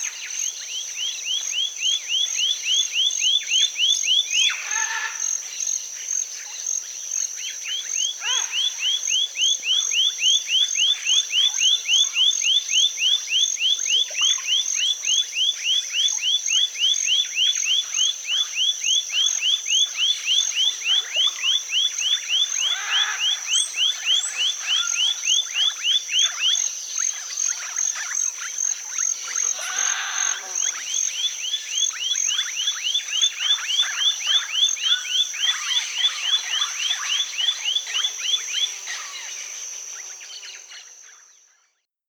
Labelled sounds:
Grey-chested Greenlet (Hylophilus semicinereus)
- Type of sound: song
- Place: Reserva Natural Palmarí, Rio Javarí, AM, Brazil
- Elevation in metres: 80
- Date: 2018-09-18 07:30